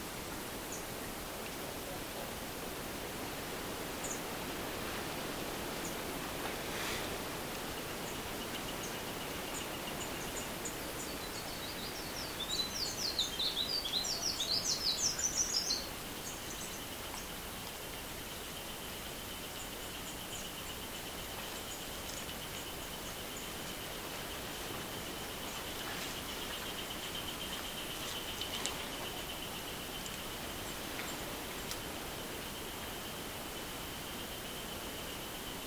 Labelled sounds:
Golden-fronted Whitestart (Myioborus ornatus)
- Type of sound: song
- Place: Sonsón, Antioquia, Vereda San Francisco, Cerro de las Palomas, Páramo de Sonsón, Colombia
- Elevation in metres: 3000
- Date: 2010-01-04 11:00
- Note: Ref: Tape OHM065B 0236. Secondary forest, trail to Páramo. Natural vocalization. 20m to Mic